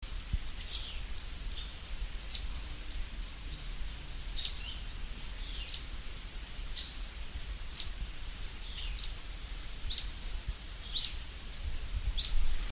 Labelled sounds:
Olivaceous Woodcreeper (Sittasomus griseicapillus)
- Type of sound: call
- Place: Reserva Biológica Estadual da Canela Preta, Botuverá Santa Catarina, Brazil
- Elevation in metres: 600
- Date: 2010-03-31 09:10